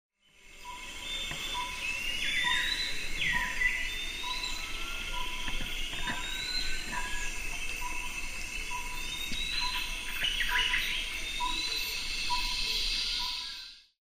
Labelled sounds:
African Harrier-Hawk (Polyboroides typus)